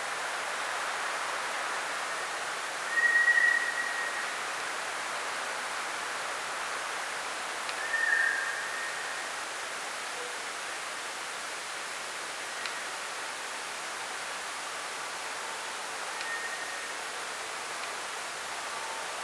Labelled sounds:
White's Thrush (Zoothera aurea)
- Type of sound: song